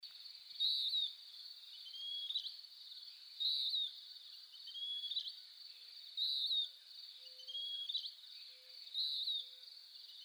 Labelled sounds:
Western Wood Pewee (Contopus sordidulus)
- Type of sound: dawn song
- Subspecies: veliei
- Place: Portal, Arizona, United States
- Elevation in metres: 1400